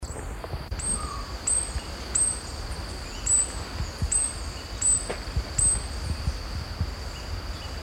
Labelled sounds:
White-bellied Hummingbird (Elliotomyia chionogaster)
- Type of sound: call, call (song?) from perch on liana in subcanopy
- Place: Argentina Jujuy: PN Calilegua, Argentina
- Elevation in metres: 1500
- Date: 2000-01-29 16:30